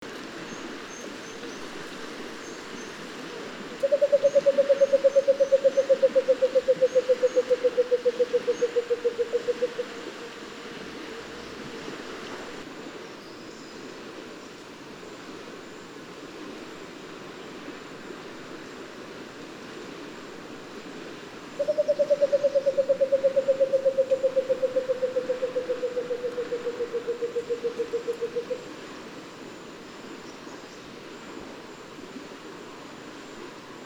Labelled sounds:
Malagasy Coucal (Centropus toulou)
- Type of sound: song
- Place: Vohibinany, Toamasina, Madagascar
- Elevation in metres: 10
- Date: 2010-11-23 07:30